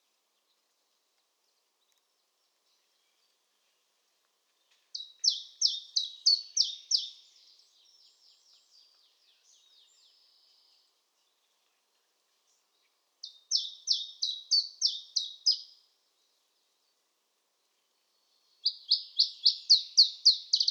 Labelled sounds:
Iberian Chiffchaff (Phylloscopus ibericus)
- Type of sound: song